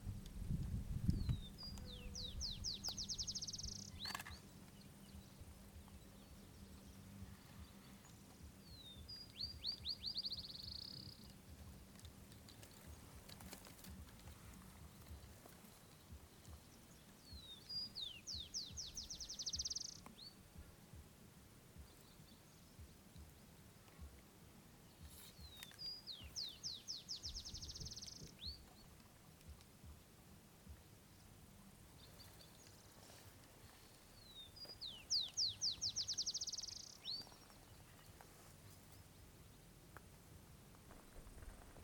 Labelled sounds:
Black-chinned Sparrow (Spizella atrogularis)
- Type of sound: song
- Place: Coronado National Forest, Santa Cruz County, Arizona, United States
- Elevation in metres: 1600
- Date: 2016-07-04 11:00
- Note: Song given after playing a recorded song. Some interfering sounds (camera clicks) spliced out of recording, which was also filtered for clarity